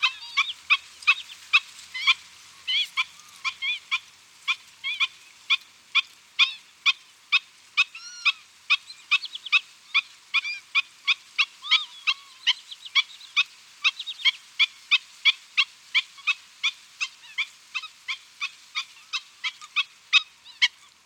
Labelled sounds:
Black-winged Stilt (Himantopus himantopus)
- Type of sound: call